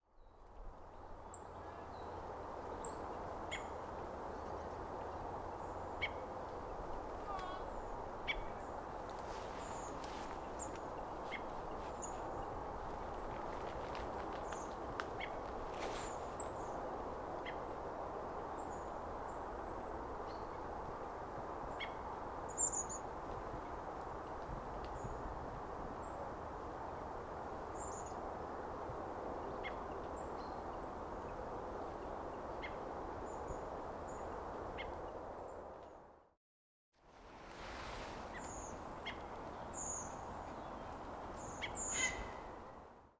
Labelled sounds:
Redwing (Turdus iliacus)
- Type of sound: call, flight call
- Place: Oxford Island, Lough Neagh, Co. Armagh, Northern Ireland, United Kingdom
- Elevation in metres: 10
- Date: 2021-12-23 12:00
- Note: Two cuts of same bird taken about one minute apart; calling from tall tree above path